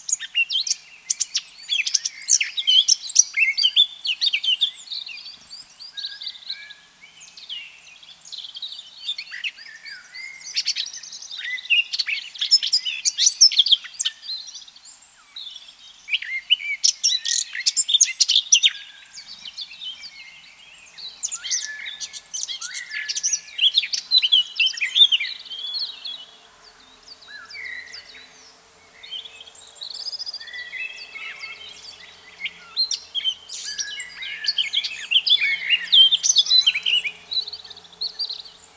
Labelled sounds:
Eurasian Blackcap (Sylvia atricapilla)